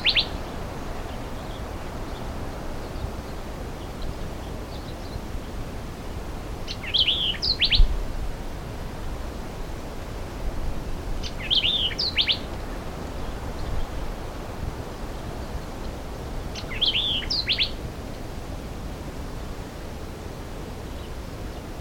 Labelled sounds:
White-eyed Vireo (Vireo griseus)
- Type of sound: song